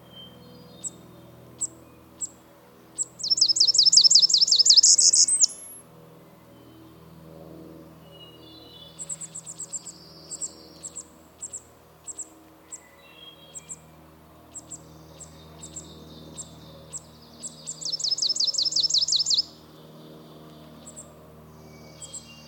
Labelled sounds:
Myrtle Warbler (Setophaga coronata)
- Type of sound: song